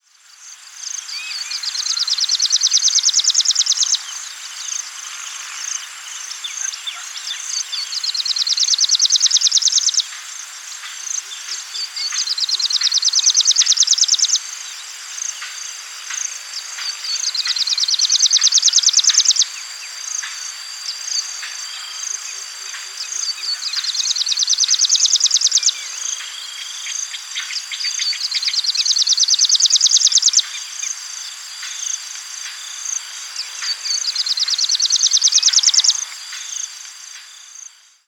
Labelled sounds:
Grey-breasted Prinia (Prinia hodgsonii)
- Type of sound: song
- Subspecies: erro
- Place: Lai Ngao (near Muang Yai), Wiang Kaen District, Chiang Rai, Thailand
- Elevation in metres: 340
- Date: 2023-05-14 16:07